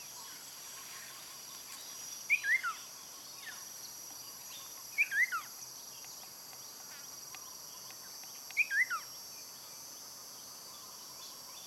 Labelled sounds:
Chestnut-capped Babbler (Timalia pileata)
- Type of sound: song
- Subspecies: dictator
- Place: Tambon Bang Kacha, Amphoe Mueang Chanthaburi, Chang Wat Chanthaburi, Thailand
- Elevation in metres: 0
- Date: 2019-08-18 10:16